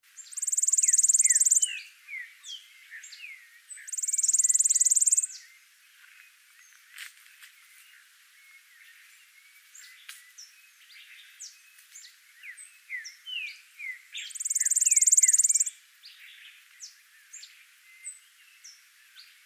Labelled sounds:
Fawn-breasted Tanager (Pipraeidea melanonota)
- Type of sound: song
- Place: Itatiaia National Park - Agulhas Negras road, Brazil
- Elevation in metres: 1500
- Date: 2015-10-07 10:50